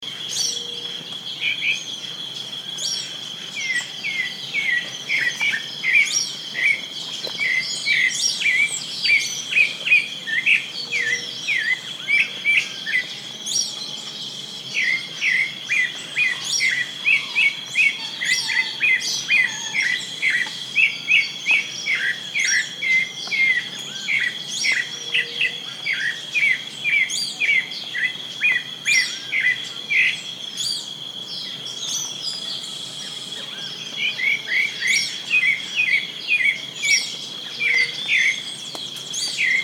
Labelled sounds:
Pale-breasted Thrush (Turdus leucomelas)
- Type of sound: song
- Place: Reserva Ecológica de Guapi Açu (REGUA), RJ, Brazil
- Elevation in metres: 30
- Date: 2014-09-10 06:10
- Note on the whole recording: Extended cut of song from bird near main wetlands pond, singing from canopy of mid-stature tree